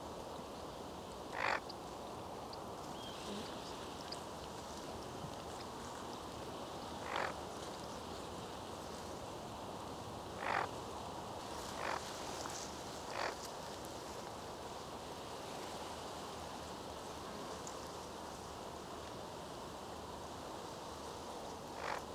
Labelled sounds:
Eurasian Wigeon (Mareca penelope)
- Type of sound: call